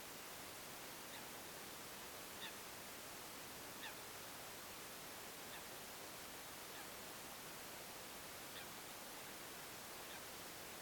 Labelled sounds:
Eurasian Coot (Fulica atra)
- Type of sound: call, flight call, nocturnal flight call
- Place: Thorncombe Street, Great Britain, Surrey, England, United Kingdom
- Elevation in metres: 110
- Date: 2019-09-10 00:41